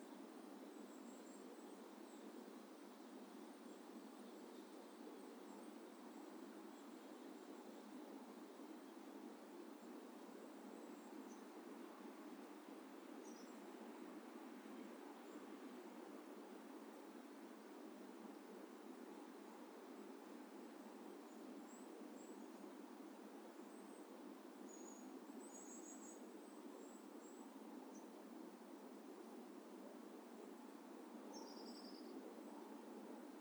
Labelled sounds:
Long-tailed Tit (Aegithalos caudatus)